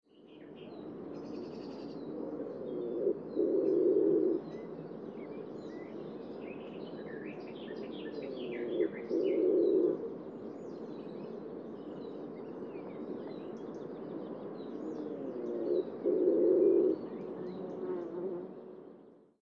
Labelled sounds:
Common Wood Pigeon (Columba palumbus)
- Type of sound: call, nesting call
- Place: Embalse da Fervenza, Brandomil, Zas, Galicia, Spain
- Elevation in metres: 280
- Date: 2023-06-11 11:00